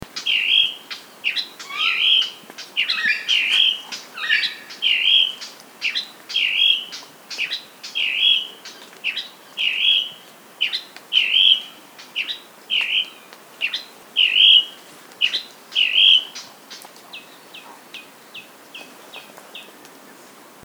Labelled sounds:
Mountain Mouse-warbler (Origma robusta)
- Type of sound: song
- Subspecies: sanfordi
- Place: Papua Barat, nr top of Baliem Valley, Lake Habbema trek, Indonesia
- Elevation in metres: 3200
- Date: 2013-07-22 07:16